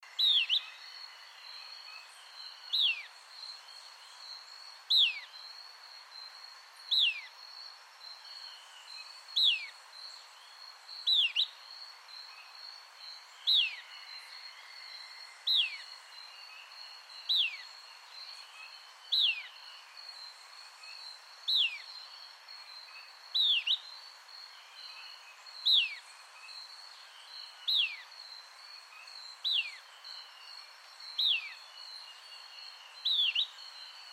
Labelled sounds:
Euler's Flycatcher (Lathrotriccus euleri)
- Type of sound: call
- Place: Quebrada Mishquiyacu, Moyobamba, San Martin, Peru
- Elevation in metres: 1100
- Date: 2015-06-25 08:00